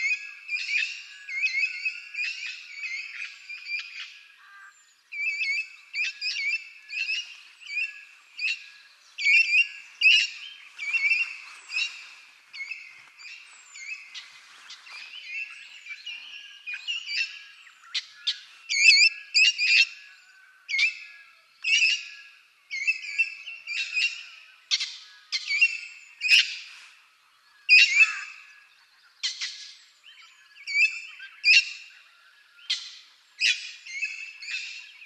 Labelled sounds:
Cape Parrot (Poicephalus robustus)
- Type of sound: call